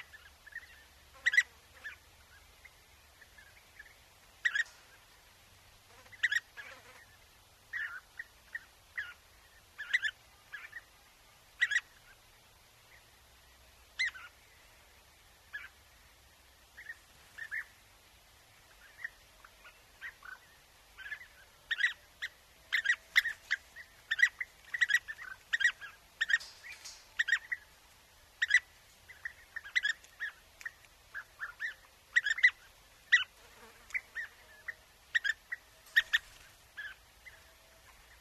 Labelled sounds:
European Bee-eater (Merops apiaster)